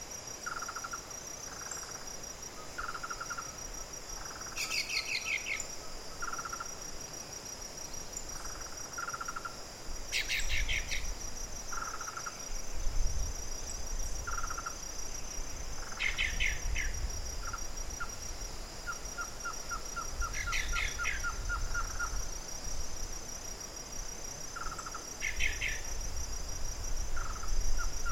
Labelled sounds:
Surucua Trogon (Trogon surrucura)
- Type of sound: alarm call, song
- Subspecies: aurantius
- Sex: male
- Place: Rio Bonito de Baixo - Nova Friburgo - RJ, Brazil
- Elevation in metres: 850
- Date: 2017-03-13 08:15
- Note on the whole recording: Bird was perched on an eucalyptus at the main road to Rio Bonito, 8 meters from the ground. The female was close, on another tree, replicating the alarm call